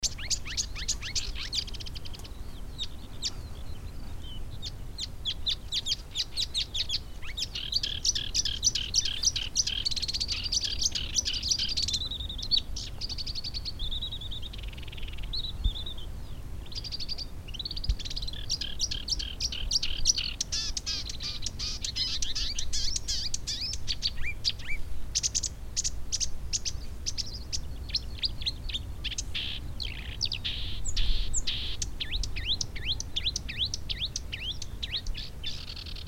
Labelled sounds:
Marsh Warbler (Acrocephalus palustris)
- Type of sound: song
- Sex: male
- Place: Great Britain (near Anderby Creek), Lincolnshire, England, United Kingdom
- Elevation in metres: 0
- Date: 2020-06-09 08:30
- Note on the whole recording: bird singing in coastal scrub - part of a coastal arrival